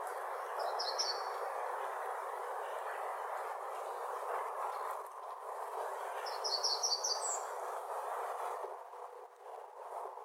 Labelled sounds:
Yellowhammer (Emberiza citrinella)
- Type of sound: flight call, song
- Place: Bobingen / Schwettinger -in Bayern, Germany
- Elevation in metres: 516
- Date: 2018-10-15